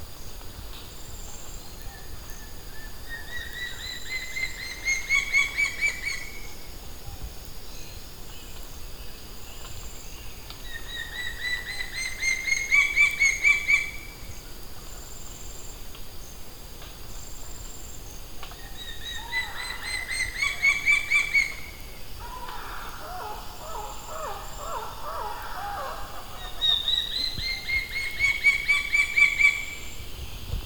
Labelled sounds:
Undulated Antshrike (Frederickena unduliger)
- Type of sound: song